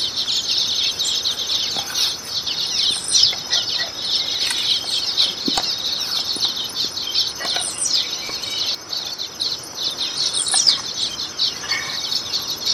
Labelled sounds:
Common Waxbill (Estrilda astrild)
- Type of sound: song